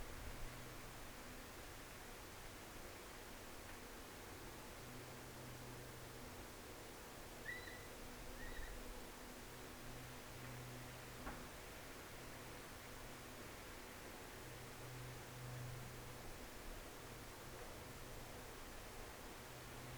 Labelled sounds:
Little Grebe (Tachybaptus ruficollis)
- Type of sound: nocturnal flight call
- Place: Minnertsga, Waadhoeke, Friesland, Netherlands
- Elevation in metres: 0
- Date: 2022-08-12 01:30